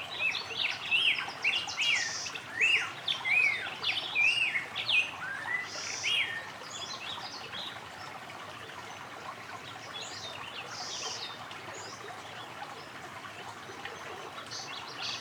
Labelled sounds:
Black-headed Grosbeak (Pheucticus melanocephalus)
- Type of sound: song